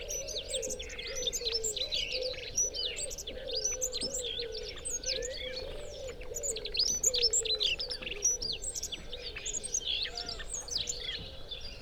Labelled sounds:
Dunnock (Prunella modularis)